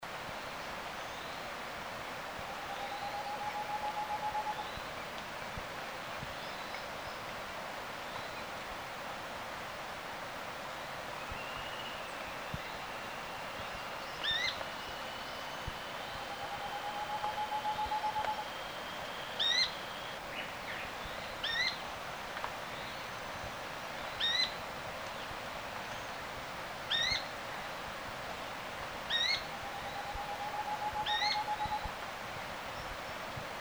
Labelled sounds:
Moustached Antpitta (Grallaria alleni)
- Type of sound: Song
- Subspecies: andaquiensis
- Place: Ecuador Reserva Antisana (Sendero Jumandy), Los Guacamayos, ruta a Tena, Napo, Ecuador
- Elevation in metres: 2000
- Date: 1998-10-18